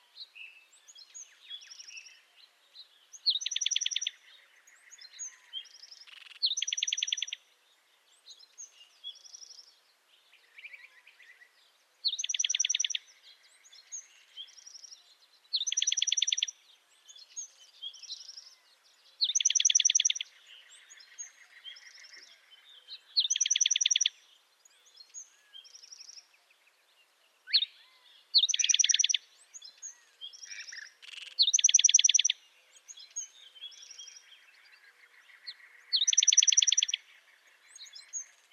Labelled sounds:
Black-throated Sparrow (Amphispiza bilineata)
- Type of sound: song